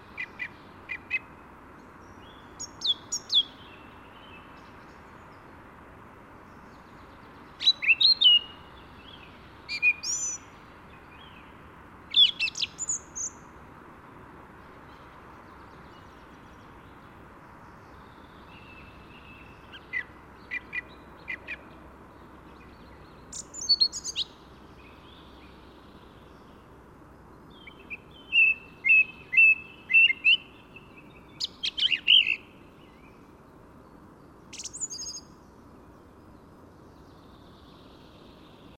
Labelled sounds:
Song Thrush (Turdus philomelos)
- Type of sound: song